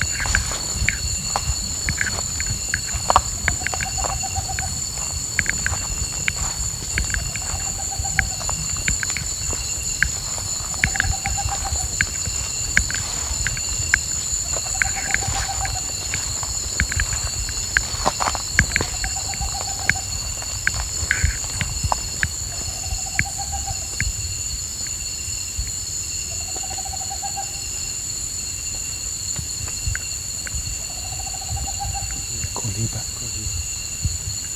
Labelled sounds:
Tropical Screech Owl (Megascops choliba)
- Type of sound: song